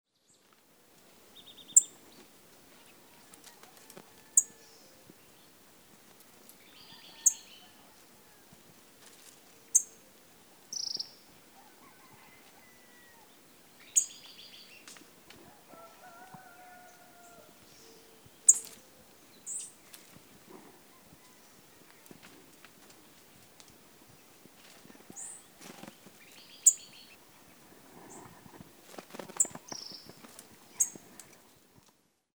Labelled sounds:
White-winged Brushfinch (Atlapetes leucopterus)
- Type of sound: call
- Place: Reserva Natural La Ceiba (Zapotillo - Loja) Balsa Real, Ecuador
- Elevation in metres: 460
- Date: 2019-03-15 06:30